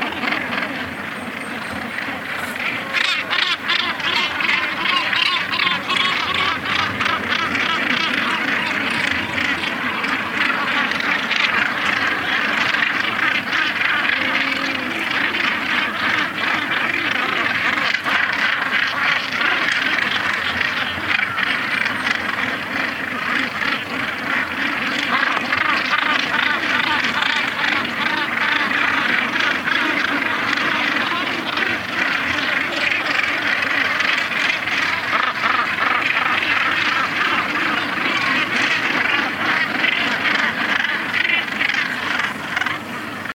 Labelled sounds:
Northern Gannet (Morus bassanus)
- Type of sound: call